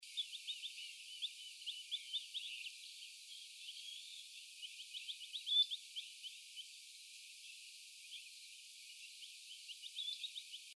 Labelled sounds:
Western Wood Pewee (Contopus sordidulus)
- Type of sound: call
- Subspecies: veliei
- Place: Portal, Arizona, United States
- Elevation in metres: 1400
- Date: 2012-06-16 06:20
- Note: high piping interaction calls, bad recording already heavily filtered; calls like this are heard fairly regularly, but briefly